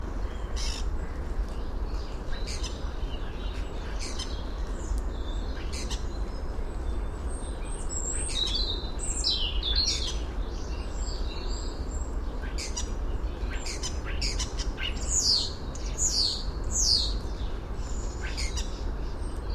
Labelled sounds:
Common Starling (Sturnus vulgaris)
- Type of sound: song
- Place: F44 - LA-CHAPELLE-SUR-ERDRE, La Grimaudiere, France
- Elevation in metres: 10
- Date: 2016-01-04 08:00